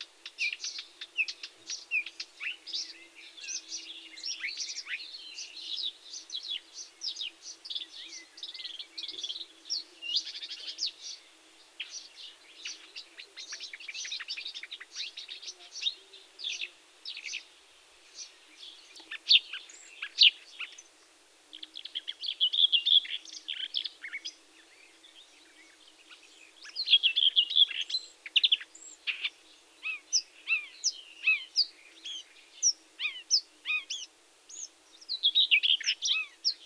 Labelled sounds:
Marsh Warbler (Acrocephalus palustris)
- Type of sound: song